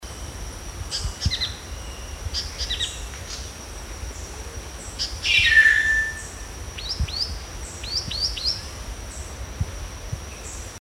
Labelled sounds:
Makira Flycatcher (Myiagra cervinicauda)
- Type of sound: call, song
- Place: mid Baranaigasi Ridge, Makira, Solomon Islands
- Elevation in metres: 550
- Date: 2006-12-04 11:15
- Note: G. Dutson id. Tape ref. A 97-100